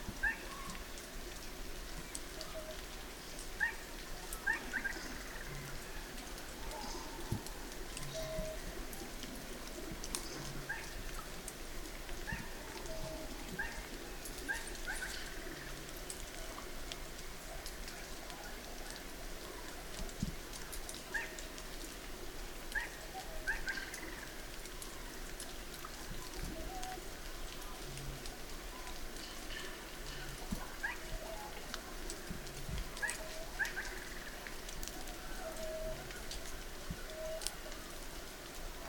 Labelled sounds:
Little Crake (Zapornia parva)
- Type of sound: song